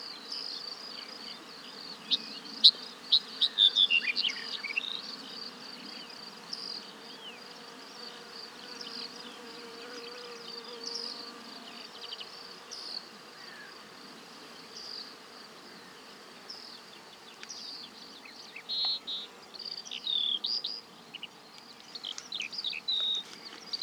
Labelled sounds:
Black-headed Bunting (Emberiza melanocephala)
- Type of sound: song
- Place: Arrondissement de Forcalquier (near Brunet), Alpes-de-Haute-Provence, Provence-Alpes-Côte d'Azur, France
- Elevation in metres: 650
- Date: 2023-06-04 09:00